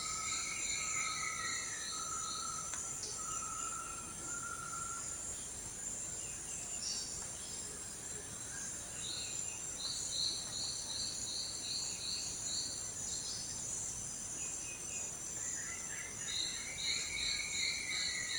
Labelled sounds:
Great Tinamou (Tinamus major)
- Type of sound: song